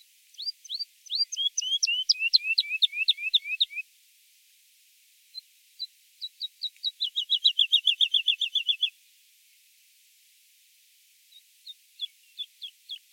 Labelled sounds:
Woodlark (Lullula arborea)
- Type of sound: song